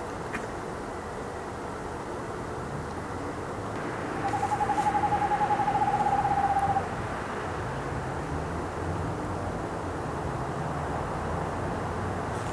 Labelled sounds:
Eastern Screech Owl (Megascops asio)
- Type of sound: call